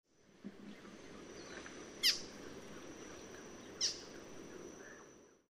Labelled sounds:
Fiji White-eye (Zosterops explorator)
- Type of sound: call
- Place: FEA Tower Trail, Colo y Suva, Viti Levu, Fiji
- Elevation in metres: 280
- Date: 2012-06-23 14:54